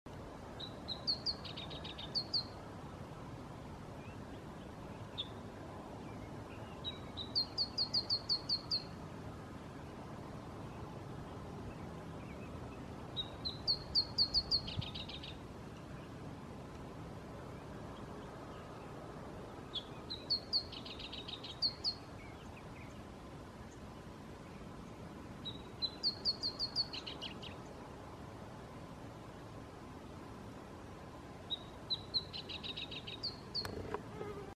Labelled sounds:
Abert's Towhee (Melozone aberti)
- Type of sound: song
- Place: Mohave Valley, Mohave County, Arizona, United States
- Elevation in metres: 140
- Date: 2015-05-06 07:00